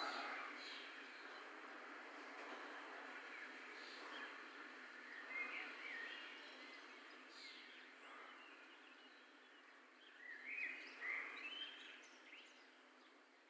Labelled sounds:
Common Blackbird (Turdus merula)